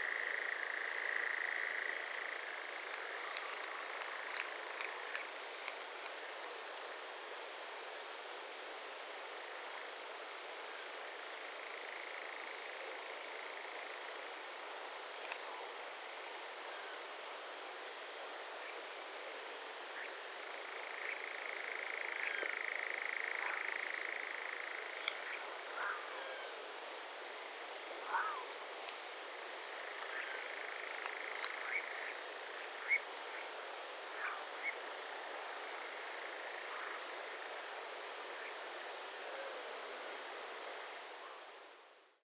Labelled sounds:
European Nightjar (Caprimulgus europaeus)